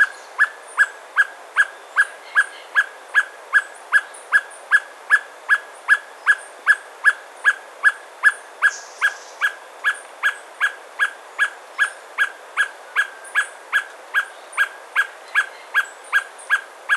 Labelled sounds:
Blackish Tapaculo (Scytalopus latrans)